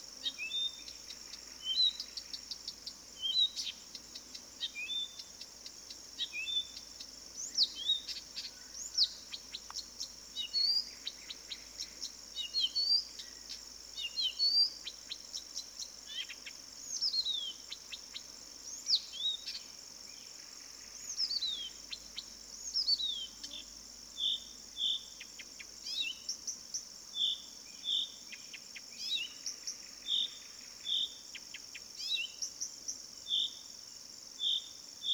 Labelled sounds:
Blyth's Reed Warbler (Acrocephalus dumetorum)
- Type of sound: song